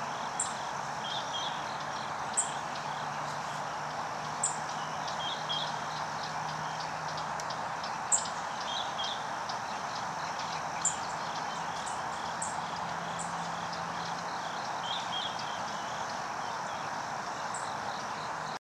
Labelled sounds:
Black-faced Bunting (Emberiza spodocephala)
- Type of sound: call